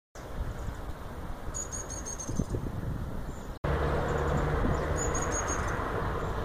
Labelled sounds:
Tufted Tit-Spinetail (Leptasthenura platensis)
- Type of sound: call
- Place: Viedma, Adolfo Alsina, Río Negro, Argentina
- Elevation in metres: 0
- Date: 2015-12-03 10:00